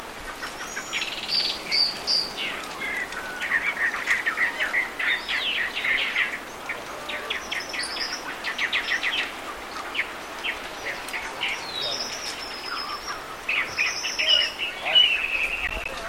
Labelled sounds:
Long-tailed Mockingbird (Mimus longicaudatus)
- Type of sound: call, song
- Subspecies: longicaudatus
- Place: Bosque de Pomac, Lambayeque, Peru
- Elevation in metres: 80
- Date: 2014-05-13 11:00